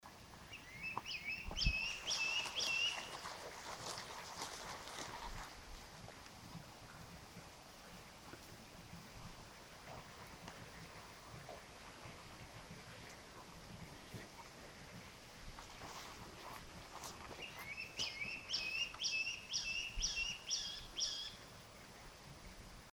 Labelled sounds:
Dusky Broadbill (Corydon sumatranus)
- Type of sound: call
- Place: Kaeng Krachen National Park, Thailand
- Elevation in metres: 340
- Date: 2017-07-14 10:47